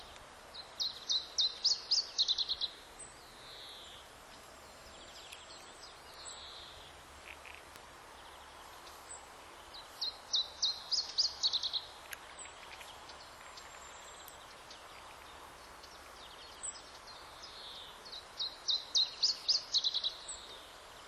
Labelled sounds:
Iberian Chiffchaff (Phylloscopus ibericus)
- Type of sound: song
- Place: Wallbach AG, Switzerland
- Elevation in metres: 300
- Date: 2010-04-22 11:00
- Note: first record for switzerland, found by D. Marques